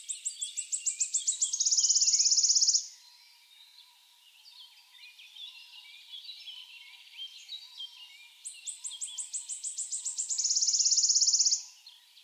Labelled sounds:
Wood Warbler (Phylloscopus sibilatrix)
- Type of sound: song